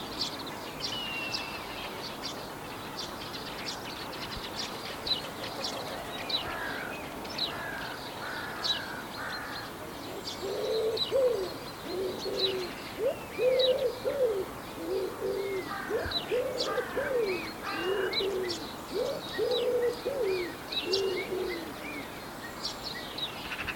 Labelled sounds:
Common Wood Pigeon (Columba palumbus)
- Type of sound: song
- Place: Rodersdorf, Switzerland
- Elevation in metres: 380
- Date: 2023-03-18 07:47